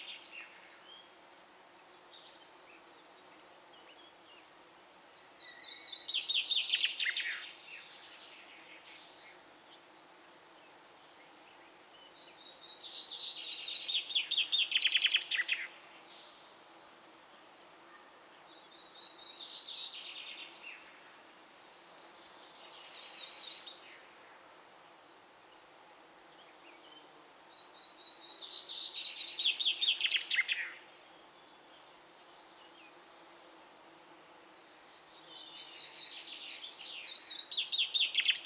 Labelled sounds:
Common Chaffinch (Fringilla coelebs)
- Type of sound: song